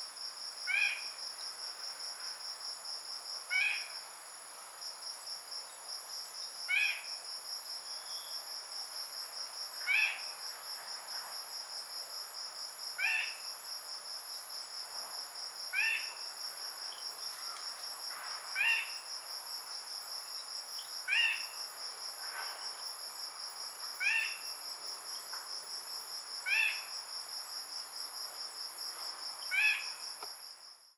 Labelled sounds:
Red-legged Crake (Rallina fasciata)
- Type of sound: call